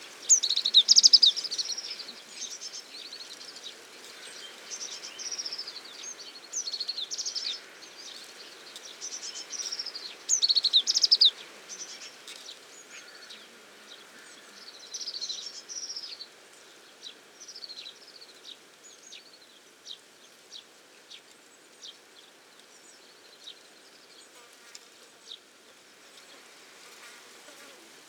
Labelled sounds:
Azure Tit (Cyanistes cyanus)
- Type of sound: alarm call, call
- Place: Ivolginsky District, Buryatiya Republits, Russian Federation
- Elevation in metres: 500
- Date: 2019-06-24 06:00